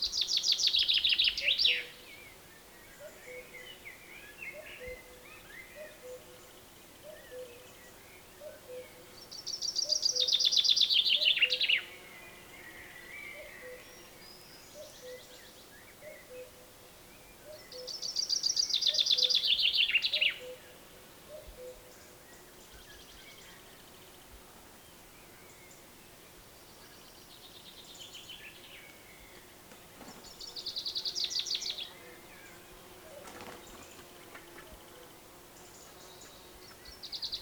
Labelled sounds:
Common Chaffinch (Fringilla coelebs)
- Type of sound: song